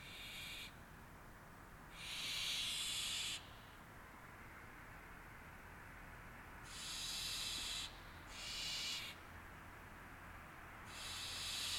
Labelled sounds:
Western Barn Owl (Tyto alba)